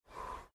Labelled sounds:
Northern Raven (Corvus corax)
- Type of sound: call
- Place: Sete Fontes, São Victor (near Braga) Braga, Portugal
- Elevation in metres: 220
- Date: 2019-05-16 10:49
- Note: Background in (XC477792)